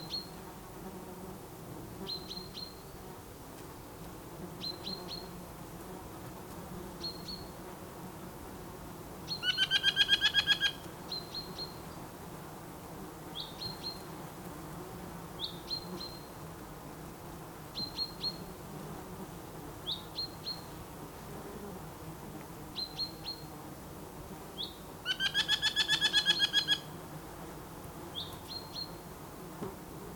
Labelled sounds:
Merlin (Falco columbarius)
- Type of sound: alarm call